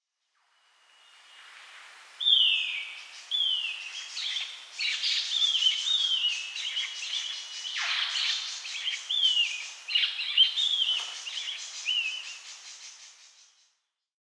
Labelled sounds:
Shining Bronze Cuckoo (Chrysococcyx lucidus)
- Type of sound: song
- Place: Watagan National Park (near Laguna), New South Wales, Australia
- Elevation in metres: 380
- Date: 2013-07-11 10:00